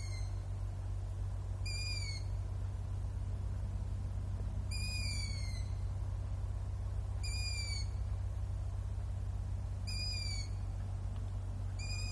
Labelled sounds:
Long-eared Owl (Asio otus)
- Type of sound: begging call